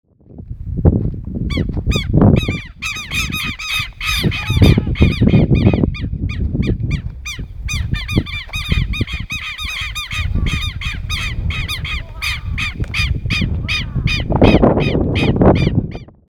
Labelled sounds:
Southern Lapwing (Vanellus chilensis)
- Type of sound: song
- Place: Pé da Serra da corcunda do camelo em um açúde do Minador-Pão de Açúcar-Alagoas-Brasil, Brazil
- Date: 2012-03-18 15:03
- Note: quero quero. gravado no pé da serra corcunda de camelo em um açúde do Minador-Pão de Açúcar-Alagoas-Brasil